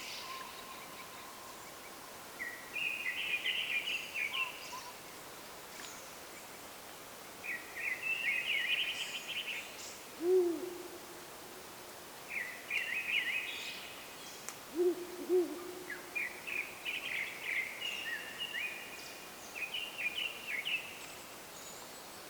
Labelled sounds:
Ural Owl (Strix uralensis)
- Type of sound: song